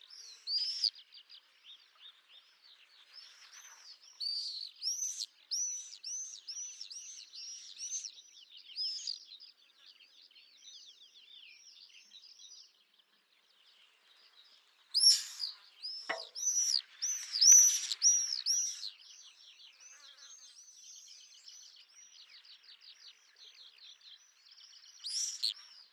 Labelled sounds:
Common Swift (Apus apus)
- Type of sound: call